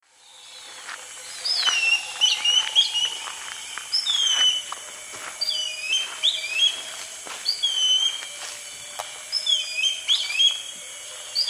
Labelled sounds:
Dusky Broadbill (Corydon sumatranus)
- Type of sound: song
- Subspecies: sumatranus
- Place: Panti Bird Sanctuary, Johor, Malaysia
- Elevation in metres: 30
- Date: 2018-09-30 08:30